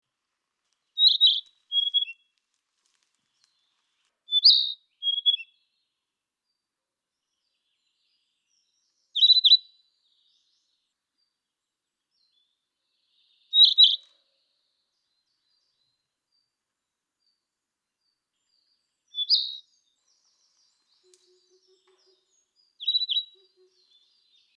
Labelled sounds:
Narcissus Flycatcher (Ficedula narcissina)
- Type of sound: song
- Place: Mount Fuji east side, Japan
- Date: 2015-05-20 6:00